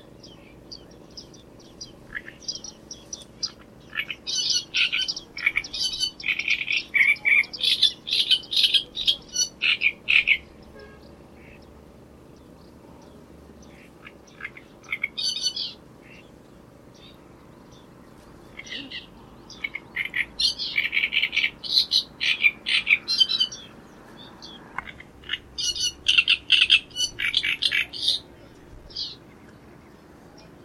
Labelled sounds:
Great Reed Warbler (Acrocephalus arundinaceus)
- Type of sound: song